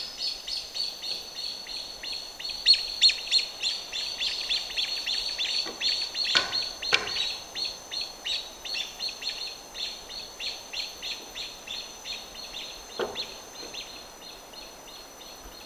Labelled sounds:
Crowned Hornbill (Lophoceros alboterminatus)
- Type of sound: call
- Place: Mubwindi trail, Ruhija, Bwindi Impenetrable Forest, Uganda
- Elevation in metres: 2200
- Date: 2018-07-16 00:00